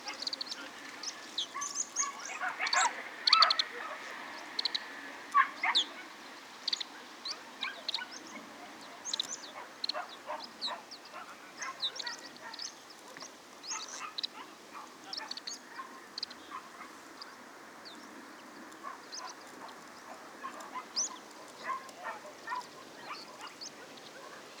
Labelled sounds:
Lapland Longspur (Calcarius lapponicus)
- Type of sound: call, flight call
- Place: Marck, Pas-de-Calais, Hauts-de-France, France
- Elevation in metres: 0
- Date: 2020-10-03 14:00